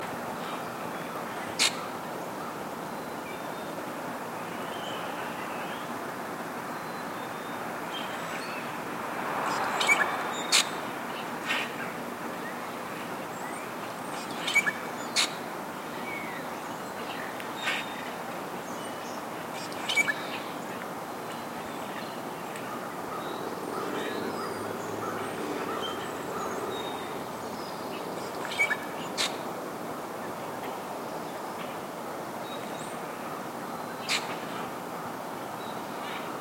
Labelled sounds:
Common Grackle (Quiscalus quiscula)
- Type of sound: song
- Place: Peterborough, Peterborough County, Ontario, Canada
- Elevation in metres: 220
- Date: 2016-03-12 07:30
- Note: Singing from tree in residential neighbourhood. Sounded unusual so I recorded it